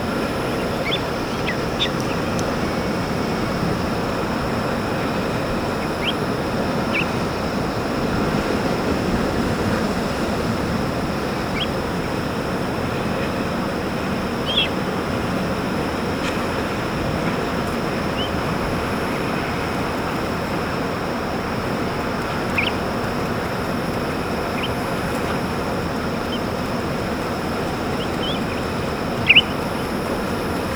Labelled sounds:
Pacific Golden Plover (Pluvialis fulva)
- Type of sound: call